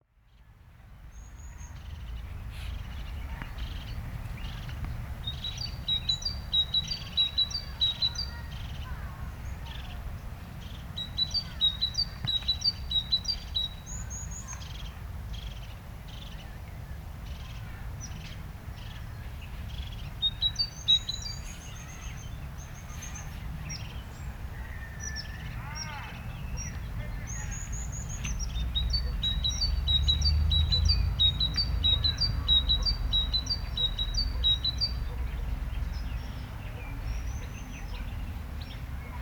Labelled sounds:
Great Tit (Parus major)
- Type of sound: song
- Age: adult
- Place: Baix Llobregat (near Sant Boi de Llobregat), Barcelona, Catalunya, Spain
- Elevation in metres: 40
- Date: 2020-12-07 10:30
- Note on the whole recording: Grabado en zona semi urbana con una grabadora Olympus LS P4 sin micrófono externo ni parábola